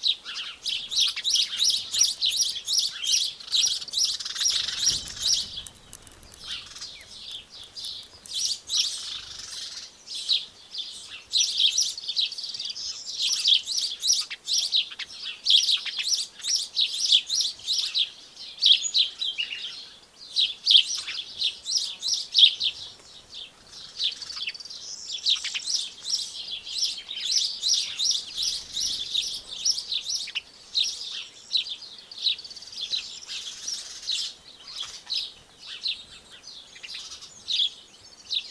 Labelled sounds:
House Sparrow (Passer domesticus)